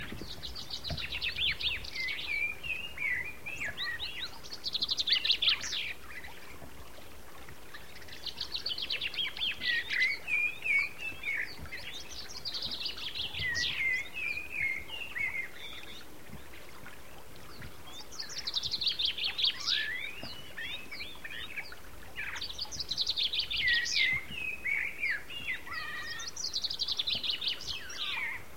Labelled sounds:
Common Chaffinch (Fringilla coelebs)
- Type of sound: song
- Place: Straumsbukta, Norway
- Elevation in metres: 25
- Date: 2011-04-11 05:18
- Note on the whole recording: H4n BehringerC2 parabol stereo